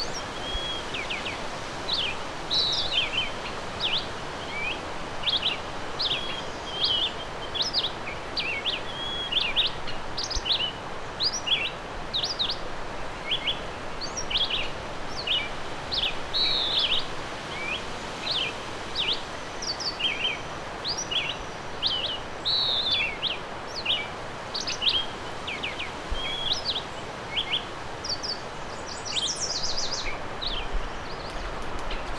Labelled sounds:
Red-eyed Vireo (Vireo olivaceus)
- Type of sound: song